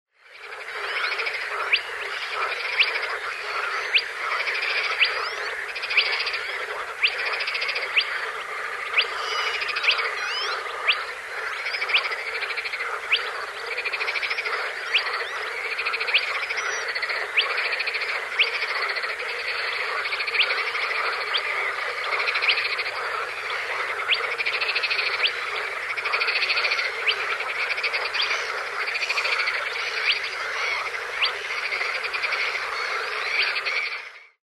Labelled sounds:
Spotted Crake (Porzana porzana)
- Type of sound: call
- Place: Turaŭ, Žytkavicki rajon, Homieĺskaja voblasć, Belarus
- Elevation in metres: 120
- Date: 2018-05-03 22:00
- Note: Gryllotalpa gryllotalpa also in background